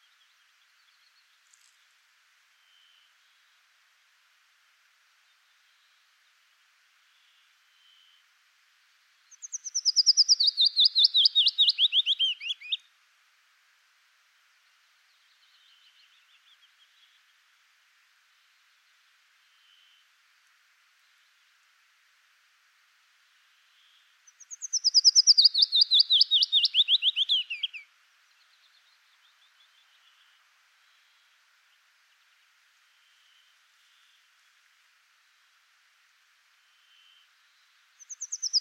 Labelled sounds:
Willow Warbler (Phylloscopus trochilus)
- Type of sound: song